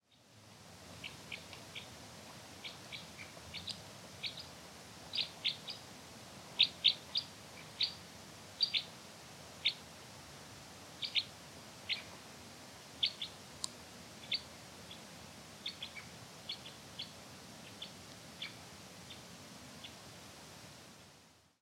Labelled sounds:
Red Crossbill (Loxia curvirostra)
- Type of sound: flight call
- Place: Vindeln, Vindeln Municipality, Västerbottens län, Sweden
- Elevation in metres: 170
- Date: 2024-02-18 09:00
- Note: SNR 31dB (ISO/ITU). Call type N4/C